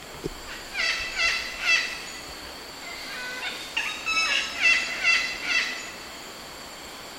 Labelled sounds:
Blue-backed Parrot (Tanygnathus sumatranus)
- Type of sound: call, song
- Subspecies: sumatranus
- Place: Tangkoko Nature Reserve, Sulawesi, Indonesia
- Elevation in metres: 10
- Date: 2013-09-21 09:30